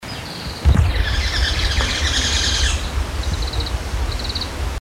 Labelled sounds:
Kolombangara Monarch (Symposiachrus browni)
- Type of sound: call
- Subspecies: ganongae
- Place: Ranongga, Western Province, Solomon Islands
- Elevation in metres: 150
- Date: 2006-12-15 07:42
- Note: Tape ref. B 662-664